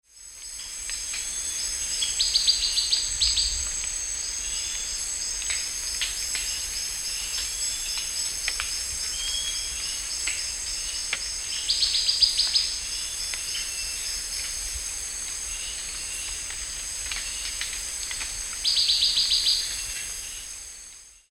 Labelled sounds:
Northern Tufted Flycatcher (Mitrephanes phaeocercus)
- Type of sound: song
- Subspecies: berlepschi
- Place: Esmeraldas: Charco Vicente, Río San Miguel, Cotacachi-Cayapas Ecological Reserve, Ecuador
- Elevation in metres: 300
- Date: 2001-03-21